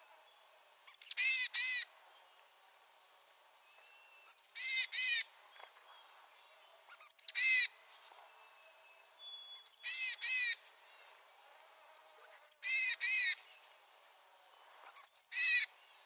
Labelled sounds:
Boreal Chickadee (Poecile hudsonicus)
- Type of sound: call